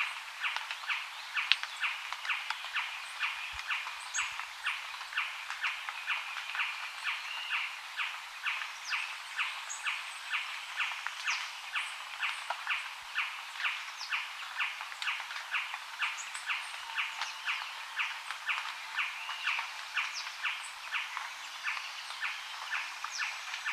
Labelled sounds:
Rufous-vented Tapaculo (Scytalopus femoralis)